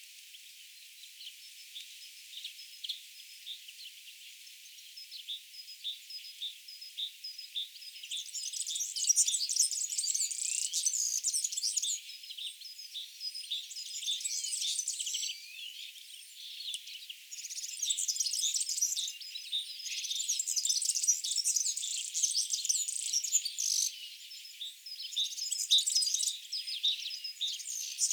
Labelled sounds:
European Serin (Serinus serinus)
- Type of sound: song